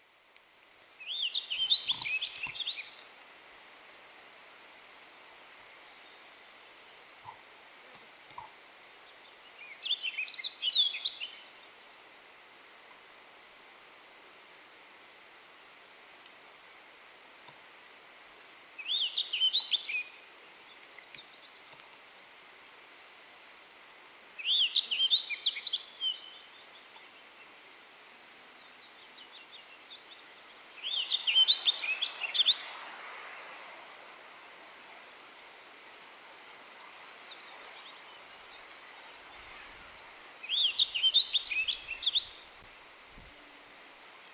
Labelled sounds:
Rustic Bunting (Emberiza rustica)
- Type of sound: song
- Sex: male
- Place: Gridino, Kemsky District, Kareliya Republits, Russian Federation
- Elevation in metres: 20
- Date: 2019-07-07 17:20